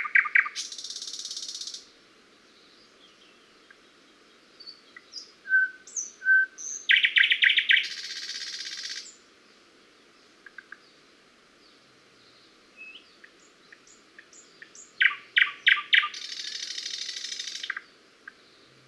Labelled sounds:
Thrush Nightingale (Luscinia luscinia)
- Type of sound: song